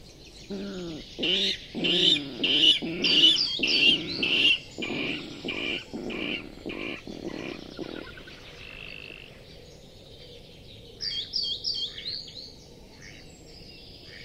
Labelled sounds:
Water Rail (Rallus aquaticus)
- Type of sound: call, drumming, song
- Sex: female, male
- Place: Södra Flänningen, N of Östervåla, Uppland, Sweden
- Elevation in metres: 70
- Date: 2020-04-07 08:43
- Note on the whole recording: Wild grunting (sharming) 00:00 and drumming 14:14